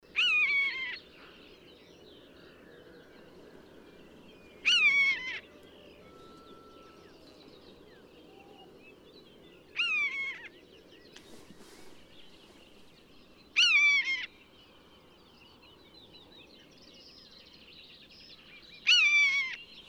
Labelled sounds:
Common Buzzard (Buteo buteo)
- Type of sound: call
- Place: Saint-Gengoux-le-national, Saône-et-Loire, Bourgogne Franche-Comté, France
- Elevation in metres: 240
- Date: 2007-06-17 07:00